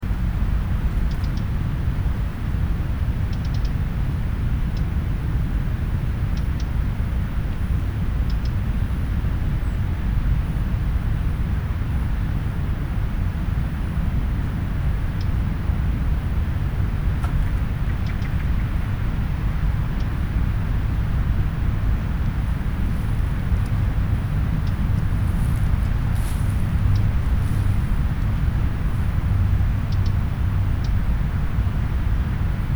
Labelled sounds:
Lesser Whitethroat (Curruca curruca)
- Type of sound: call
- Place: Trento (near Località Produttiva I), Provincia di Trento, Trentino-Alto Adige, Italy
- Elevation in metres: 220
- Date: 2018-09-08 12:15